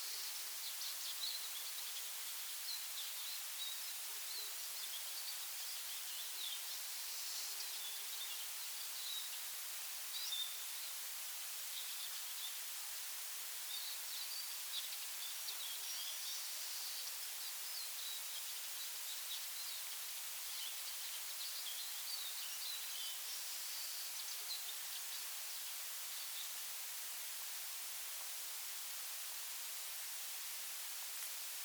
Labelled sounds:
Eurasian Siskin (Spinus spinus)